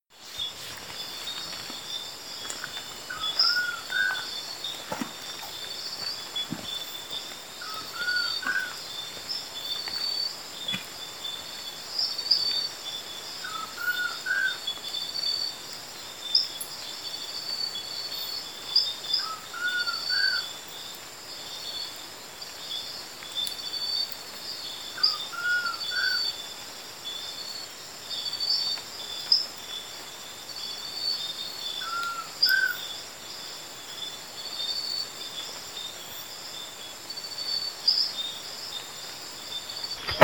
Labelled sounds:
Choco Poorwill (Nyctiphrynus rosenbergi)
- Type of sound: song
- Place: Buenaventura, Valle del Cauca, Colombia
- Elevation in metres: 100
- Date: 2017-11-30 05:30